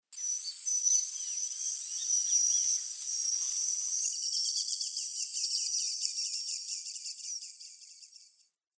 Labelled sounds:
Bronze-brown Cowbird (Molothrus armenti)
- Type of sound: song
- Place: Cienaga El Convento, Vereda El Puerto, Municipio Sabana Grande (Barranquilla), Atlantico, Colombia
- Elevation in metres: 10
- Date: 2001-05-13